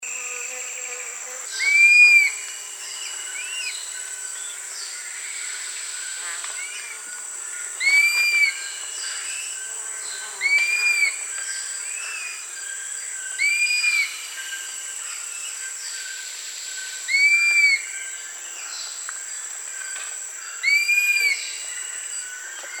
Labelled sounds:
Dusky-capped Flycatcher (Myiarchus tuberculifer)
- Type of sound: call
- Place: Cristalino Jungle Lodge, MT, Brazil
- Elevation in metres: 260
- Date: 2003-11-29 08:04
- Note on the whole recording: Cachoeira do Limão - track through terra firme forest - two birds, moving about just below canopy, c.25 m up